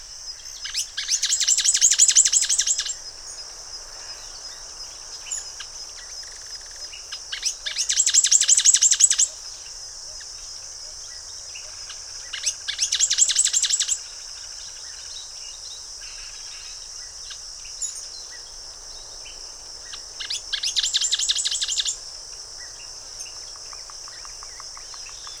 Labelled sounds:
Stripe-headed Sparrow (Peucaea ruficauda)
- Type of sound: song
- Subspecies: acuminata
- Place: Estanque de Aguas Negras, San Blas, Nayarit, Mexico
- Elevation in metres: 10
- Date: 2019-02-02 09:30